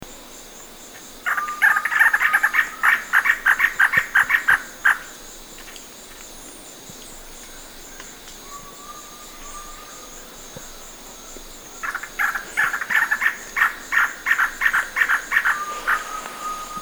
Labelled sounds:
Bananal Antbird (Cercomacra ferdinandi)
- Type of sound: song
- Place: Couto de Magalhães, Tocantins, Brazil
- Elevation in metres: 170
- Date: 2016-03-07 16:00